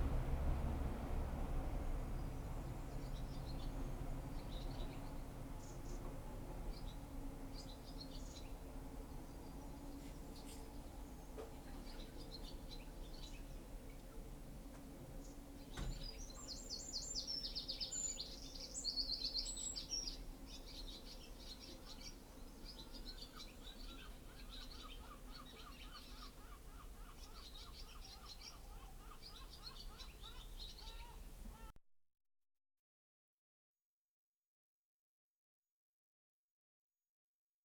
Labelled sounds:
Barn Swallow (Hirundo rustica)
- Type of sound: song